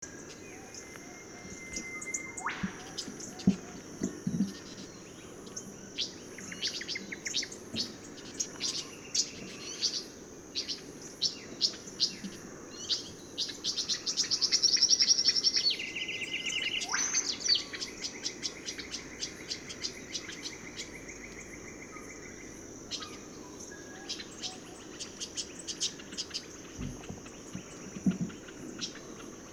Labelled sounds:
Tawny Grassbird (Cincloramphus timoriensis)
- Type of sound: song
- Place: Noosa Heads, Queensland, Australia
- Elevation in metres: 10
- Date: 2011-10-26 05:30